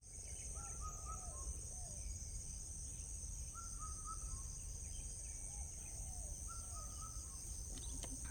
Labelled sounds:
Indian Cuckoo (Cuculus micropterus)
- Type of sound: call
- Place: Tsim Bei Tsui, Yuen Long, Hong Kong, China
- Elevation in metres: 40
- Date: 2020-04-25 17:00
- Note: I did not see the bird. I only heard its call